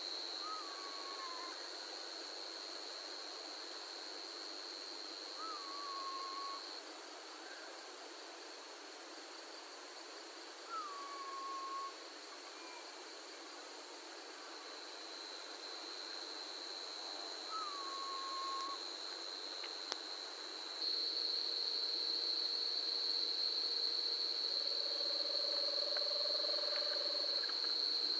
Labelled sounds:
Eastern Screech Owl (Megascops asio)
- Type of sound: call